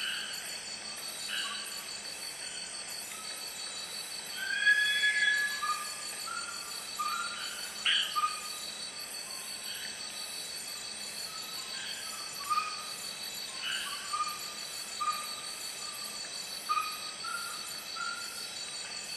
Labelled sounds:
Buffy Fish Owl (Ketupa ketupu)
- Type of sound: call